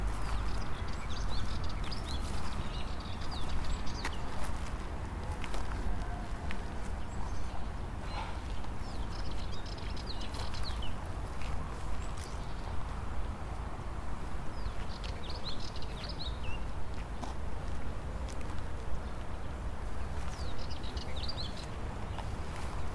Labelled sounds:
Sardinian Warbler (Curruca melanocephala)
- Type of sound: call, song
- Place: Baix Camp (near Cambrils), Tarragona, Catalunya, Spain
- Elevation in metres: 0
- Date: 2020-07-29 09:00